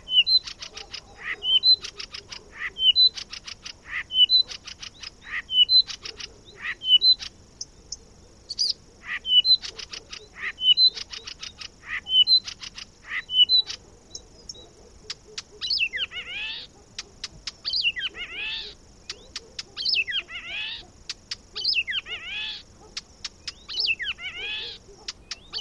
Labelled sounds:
Blyth's Reed Warbler (Acrocephalus dumetorum)
- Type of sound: song